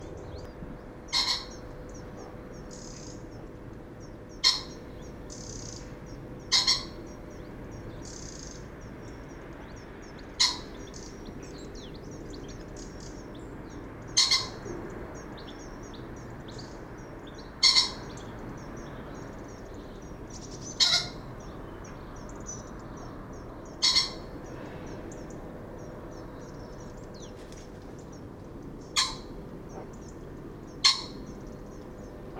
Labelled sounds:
Common Pheasant (Phasianus colchicus)
- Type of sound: call
- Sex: male
- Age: adult
- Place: Munkahusviken, Karlshamn, Blekinge län, Sweden
- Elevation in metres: 0
- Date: 2022-10-12 09:05